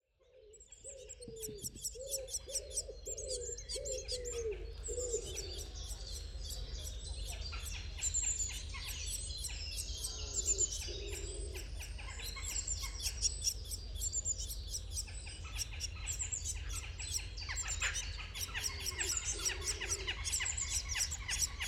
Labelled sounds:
Eurasian Blue Tit (Cyanistes caeruleus)
- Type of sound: call
- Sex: female, male
- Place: Great Britain (near Sully), Vale of Glamorgan, Wales, United Kingdom
- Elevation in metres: 10
- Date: 2022-03-23 11:05